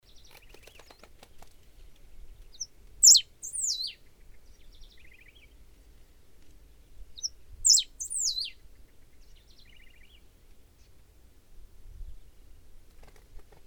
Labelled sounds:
Serra Finch (Embernagra longicauda)
- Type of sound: duet, song
- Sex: female, male
- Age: adult
- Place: Trilha para o Capão, Lencois-BA, Bahia, Brazil
- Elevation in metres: 950
- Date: 2020-08-20 08:00